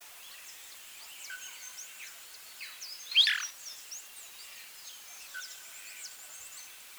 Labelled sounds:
Small-headed Elaenia (Elaenia sordida)
- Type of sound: song
- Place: Estação Ecológica de Bananal, Bananal, São Paulo, Brazil
- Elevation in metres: 1400
- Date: 2012-11-04 10:09